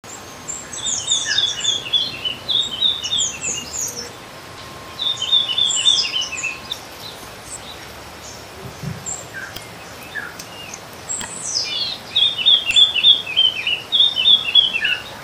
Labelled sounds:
Masked Gnatcatcher (Polioptila dumicola)
- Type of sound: song
- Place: Setor Samambaia, mata seca, perto da UFG-Agronomia, Goiânia-Goiás, Brazil
- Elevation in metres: 750
- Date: 2018-12-08 10:03